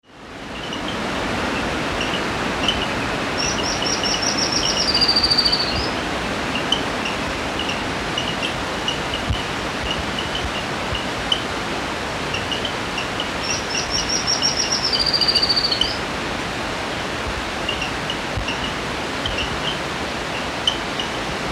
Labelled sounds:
White-browed Spinetail (Hellmayrea gularis)
- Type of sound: song
- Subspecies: gularis
- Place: Pichincha: sw-slope of Volcán Corazon, Ecuador
- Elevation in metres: 3300
- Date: 1995-01-20 05:44